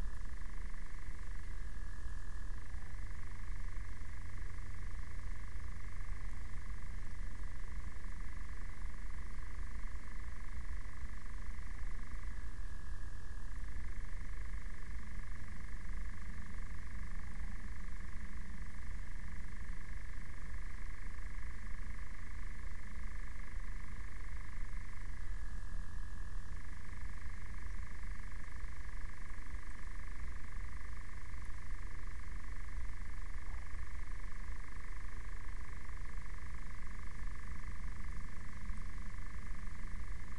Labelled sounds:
European Nightjar (Caprimulgus europaeus)
- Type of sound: song